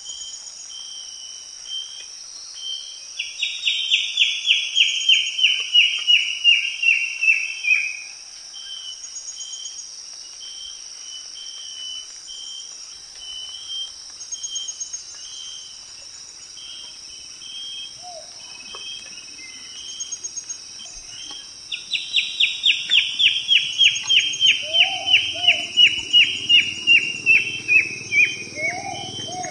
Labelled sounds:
Winchell's Kingfisher (Todiramphus winchelli)
- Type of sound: song